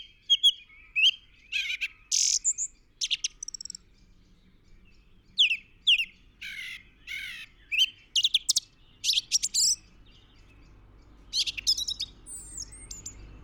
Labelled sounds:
Song Thrush (Turdus philomelos)
- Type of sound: song